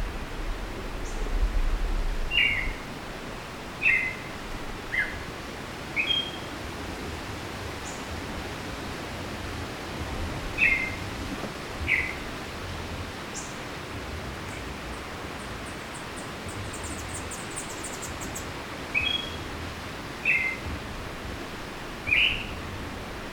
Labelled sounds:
Red-legged Thrush (Turdus plumbeus)